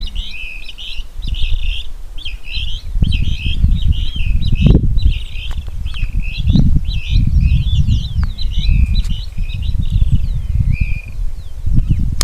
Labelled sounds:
Plumbeous Rail (Pardirallus sanguinolentus)
- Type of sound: call
- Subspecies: sanguinolentus
- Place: Urupema, State of Santa Catarina, Brazil
- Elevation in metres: 1300
- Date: 2022-12-26 11:00